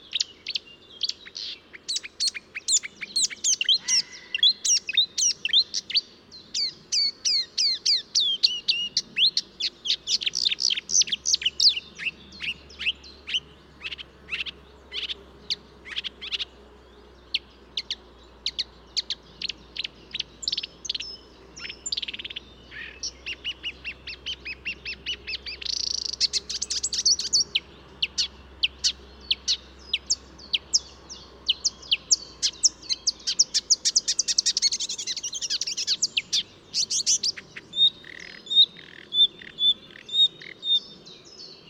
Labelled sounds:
Marsh Warbler (Acrocephalus palustris)
- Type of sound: song